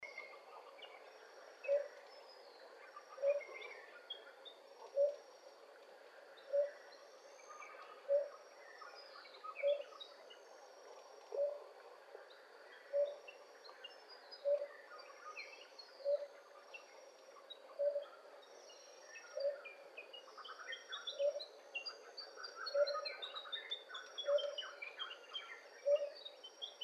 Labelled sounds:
Yellow-billed Barbet (Trachyphonus purpuratus)
- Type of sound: song
- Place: northern section along road, Kibale Forest, W Uganda, Uganda
- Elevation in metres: 1400
- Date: 2015-03-06 08:34